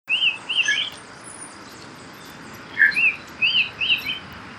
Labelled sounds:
Rufous-tailed Attila (Attila phoenicurus)
- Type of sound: song
- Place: Estrada da Graciosa, Paraná state, Brazil
- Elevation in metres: 850
- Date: 2017-11-07 9:58